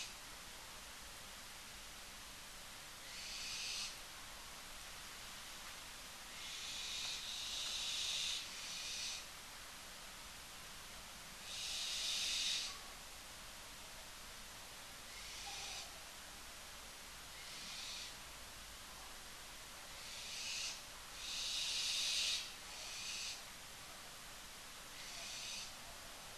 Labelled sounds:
Western Barn Owl (Tyto alba)
- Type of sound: begging call